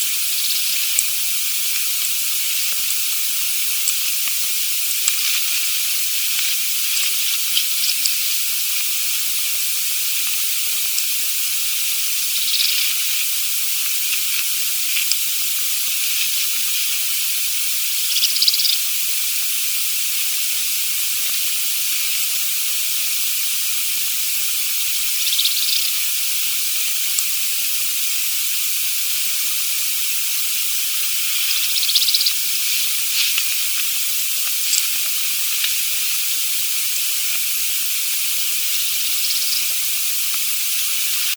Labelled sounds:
Cordilleran Canastero (Asthenes modesta)
- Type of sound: song